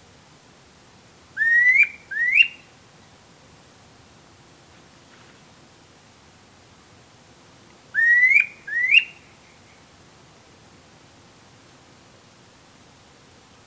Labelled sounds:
Santa Marta Antpitta (Grallaria bangsi)
- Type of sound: song